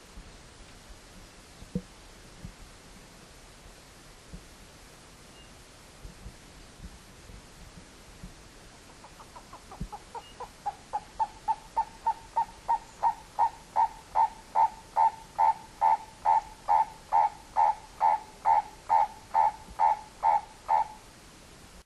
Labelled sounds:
Purple-crested Turaco (Gallirex porphyreolophus)
- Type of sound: call